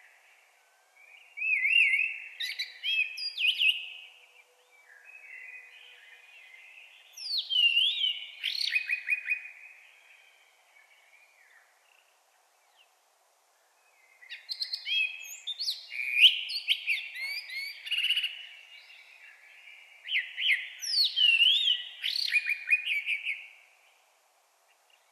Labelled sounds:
Chinese Blackbird (Turdus mandarinus)